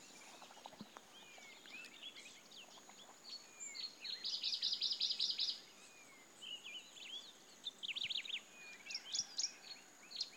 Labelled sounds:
Barratt's Warbler (Bradypterus barratti)
- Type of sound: call